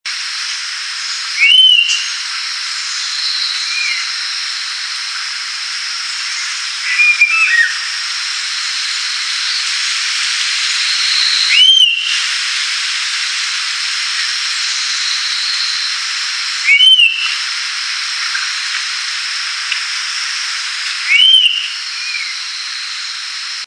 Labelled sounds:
Waller's Starling (Onychognathus walleri)
- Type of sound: call
- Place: Obudu Cattle Ranch Nature Reserve, Cross River., Nigeria
- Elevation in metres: 1600
- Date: 2015-04-09 12:00